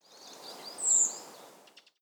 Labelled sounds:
Redwing (Turdus iliacus)
- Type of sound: flight call
- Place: Çamlıyayla, Mersin, Turkey
- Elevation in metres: 1100
- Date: 2020-12-25 07:25
- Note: High-pass filtered (750Hz, 6dB). d-100 + em272 stereo clippy